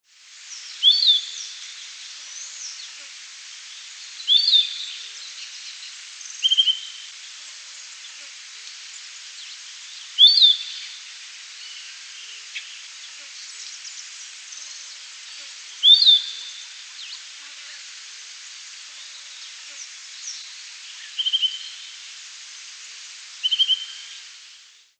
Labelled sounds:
Piratic Flycatcher (Legatus leucophaius)
- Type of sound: song
- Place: Acambuco, Tartagal, Salta, Argentina
- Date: 2005-04-10